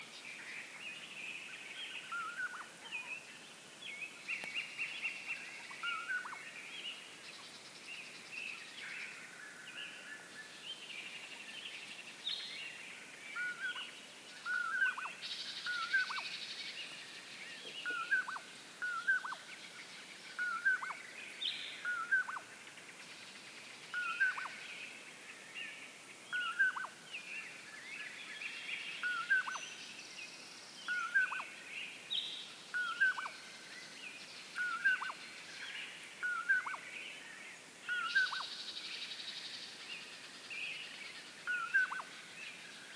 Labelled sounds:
Common Poorwill (Phalaenoptilus nuttallii)
- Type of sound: Song
- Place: Bill Williams River NWR, Arizona, United States
- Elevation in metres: 150
- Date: 2012-05-22 05:00
- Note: Cut starts with a singing bird, then two birds singing at once following a brief territorial dispute. One individual then continued singing